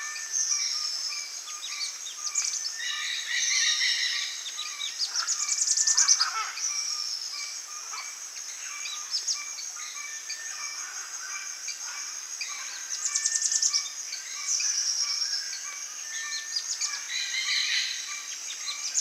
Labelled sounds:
White-eyed Stipplethroat (Epinecrophylla leucophthalma)